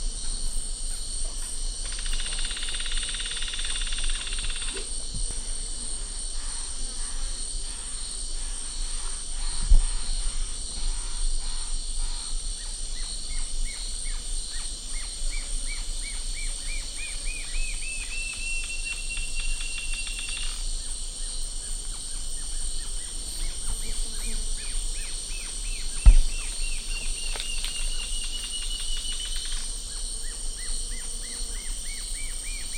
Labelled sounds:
Blue-necked Jacamar (Galbula cyanicollis)
- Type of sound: call, song
- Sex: female, male
- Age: adult
- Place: East of El Tigre, Federico Roman, Pando Department, Bolivia
- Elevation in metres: 170
- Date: 2021-08-26 16:31
- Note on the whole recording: The were two birds